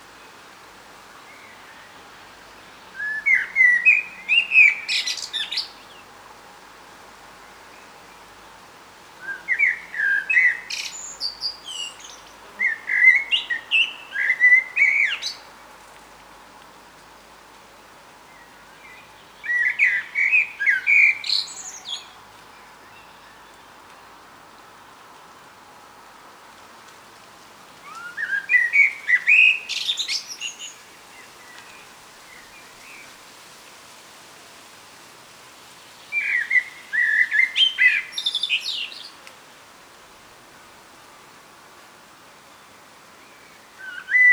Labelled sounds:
Common Blackbird (Turdus merula)
- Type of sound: song